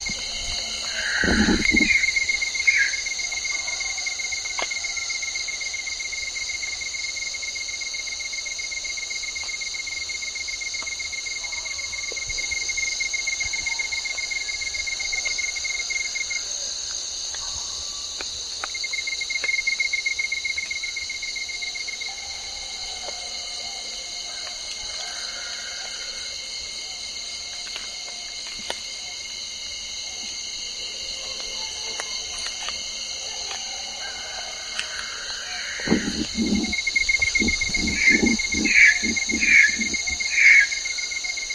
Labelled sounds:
Sulawesi Masked Owl (Tyto rosenbergii)
- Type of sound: call
- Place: Lore Lindu National Park, Sulawesi, Indonesia
- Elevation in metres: 1900
- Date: 2013-09-29 04:30
- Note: Some bad mic handling in a few places